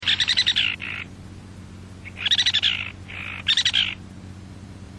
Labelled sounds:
Dot-winged Crake (Laterallus spiloptera)
- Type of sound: scold
- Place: Pontal dos Pescadores, São José do Norte, Rio Grande do Sul, Brazil
- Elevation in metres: 0
- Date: 2011-11-15 18:30
- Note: After playback; in saltmarsh